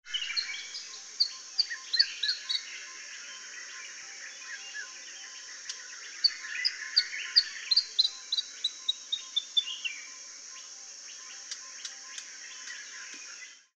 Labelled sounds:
Olive Sunbird (Cyanomitra olivacea)
- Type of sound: song
- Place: Mad Man's crossing, Jimbe drainage, North-western province, Zambia
- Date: 2019-09-22 06:00